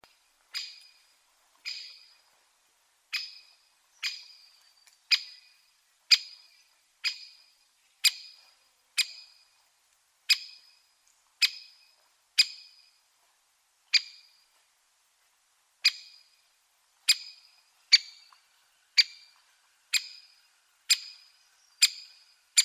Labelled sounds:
Great Spotted Woodpecker (Dendrocopos major)
- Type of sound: call
- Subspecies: pinetorum
- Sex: male
- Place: Gmina Piecki (near Krutyń), mrągowski, warmińsko-mazurskie, Poland
- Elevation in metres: 140
- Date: 2016-02-15 13:10
- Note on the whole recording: Call among feeding on the pine cones - usual